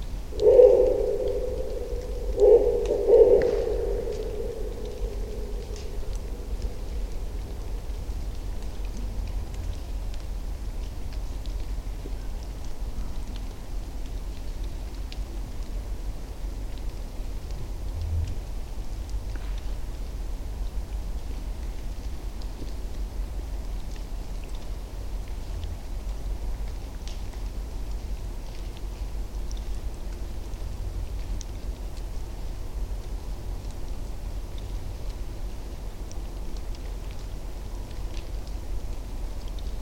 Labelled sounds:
Ural Owl (Strix uralensis)
- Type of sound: song